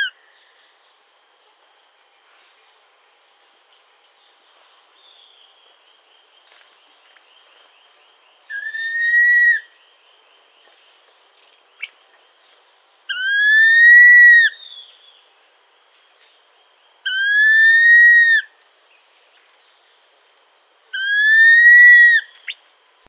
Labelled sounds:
Rufous-tailed Flatbill (Ramphotrigon ruficauda)
- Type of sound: song